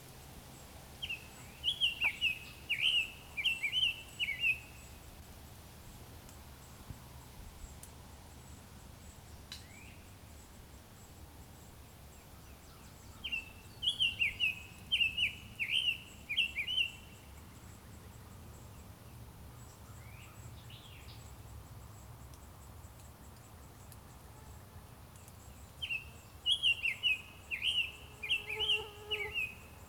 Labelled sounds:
Summer Tanager (Piranga rubra)
- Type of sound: song
- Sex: male
- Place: 1 (near Haughton), Bossier Parish, Louisiana, United States
- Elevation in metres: 60
- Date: 2015-06-10 11:48
- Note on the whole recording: Ad. Breeding. 18 phrases. Late succession sweet gum,others, with profuse understory- within mature Pine/oak- somewhat hilly surrounding